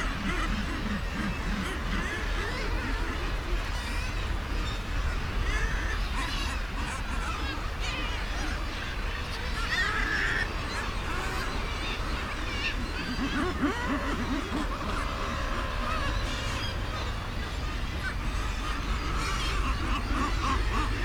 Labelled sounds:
Common Murre (Uria aalge)
- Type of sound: call